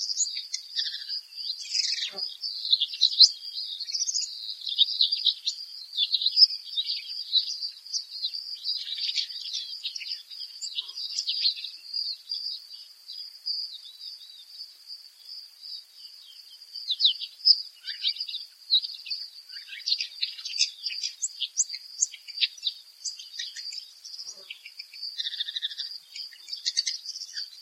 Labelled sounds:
Red-backed Shrike (Lanius collurio)
- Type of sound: song